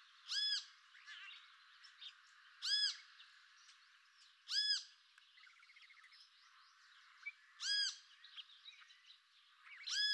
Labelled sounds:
Great Kiskadee (Pitangus sulphuratus)
- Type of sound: call